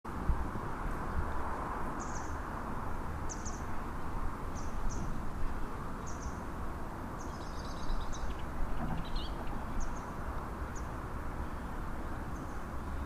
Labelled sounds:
Grey Wagtail (Motacilla cinerea)
- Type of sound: flight call
- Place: parque del alamillo, sevilla, andalucía, Spain
- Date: 2014-11-10